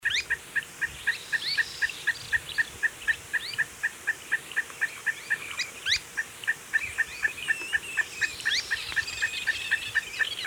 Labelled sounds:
Blackish Tapaculo (Scytalopus latrans)
- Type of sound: call, song
- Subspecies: subcinereus
- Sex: female, male
- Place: Zamora-Chinchipe: near Bestión, Ecuador
- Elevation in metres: 3075
- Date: 1992-11-02 05:50